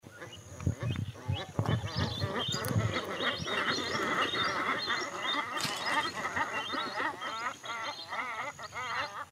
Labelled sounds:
Orinoco Goose (Neochen jubata)
- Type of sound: alarm call, flight call
- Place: Fazenda Fartura, Santana do Araguaia, Pará, Brazil
- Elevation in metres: 200
- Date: 2022-05-25 16:00
- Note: a group of 22 birds